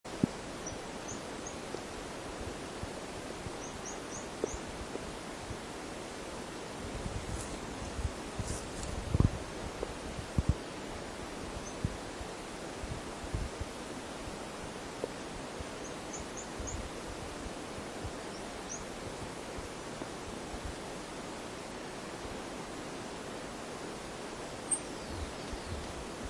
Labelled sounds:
Hooded Mountain Tanager (Buthraupis montana)
- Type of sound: call
- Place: Abra Acjanaco, Cusco, Peru
- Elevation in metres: 3220
- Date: 2006-04-26 16:00